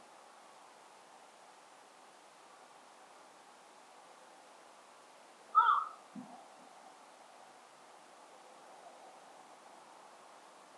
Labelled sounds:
Eurasian Bittern (Botaurus stellaris)
- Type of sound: flight call, nocturnal flight call
- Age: adult
- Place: Ida Gerhard, Netherlands
- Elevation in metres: 10
- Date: 2021-03-02 00:38